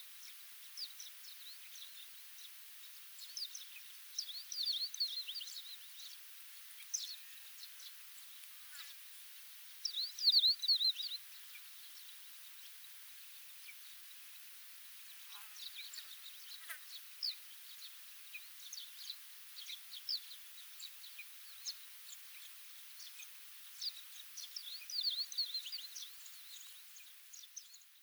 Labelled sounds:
Black-crowned Sparrow-Lark (Eremopterix nigriceps)
- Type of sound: song